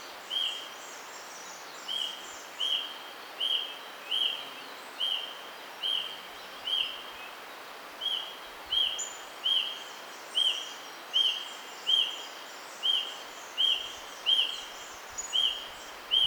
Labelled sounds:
Rusty-breasted Cuckoo (Cacomantis sepulcralis)
- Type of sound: song